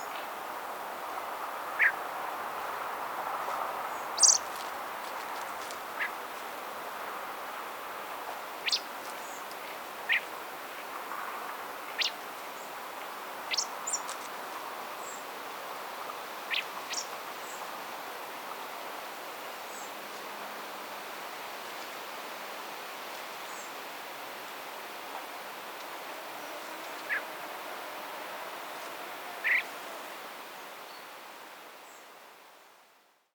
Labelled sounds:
Common Blackbird (Turdus merula)
- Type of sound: call